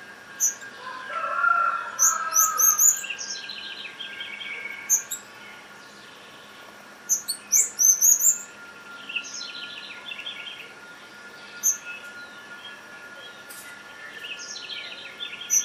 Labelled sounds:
Crowned Slaty Flycatcher (Griseotyrannus aurantioatrocristatus)
- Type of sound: song